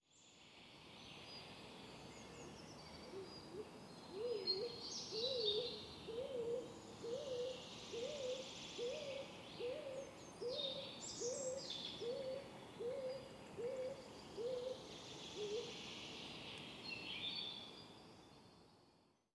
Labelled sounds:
Stock Dove (Columba oenas)
- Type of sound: song
- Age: adult
- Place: Tychy, Tychy, Silesian Voivodeship, Poland
- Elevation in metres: 280
- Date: 2023-05-02 07:30
- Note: Beech forest